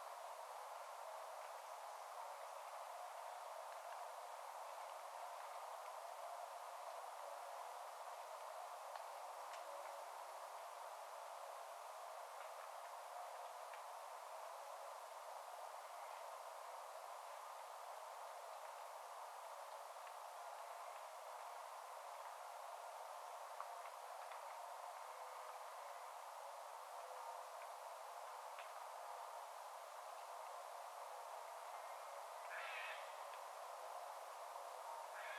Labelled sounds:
Eurasian Jay (Garrulus glandarius)